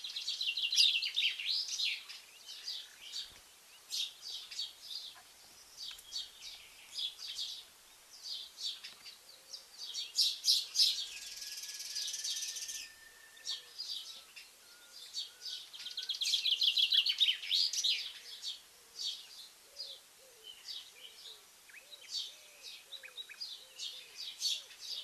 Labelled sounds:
House Sparrow (Passer domesticus)